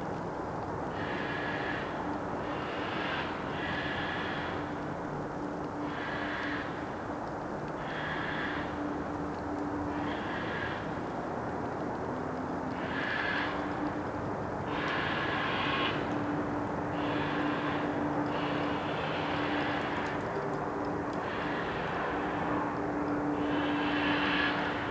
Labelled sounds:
Grey Heron (Ardea cinerea)